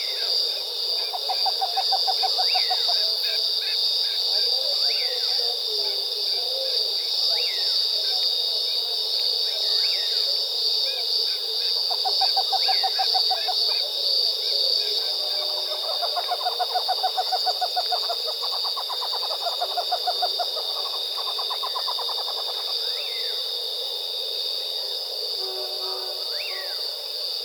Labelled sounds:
Pacific Screech Owl (Megascops cooperi)
- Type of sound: song